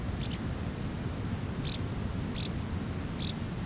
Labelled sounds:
Common House Martin (Delichon urbicum)
- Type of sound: call
- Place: Gmina Rydzyna (near Dąbcze), leszczyński, Wielkopolskie, Poland
- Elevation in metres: 90
- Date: 2019-08-18 07:20
- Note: Nocturnal recording at small water reservoir (40 ha) close to small city. Zoom H1